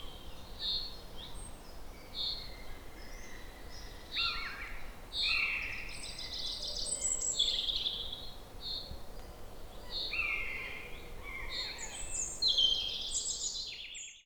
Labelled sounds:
Common Buzzard (Buteo buteo)
- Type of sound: call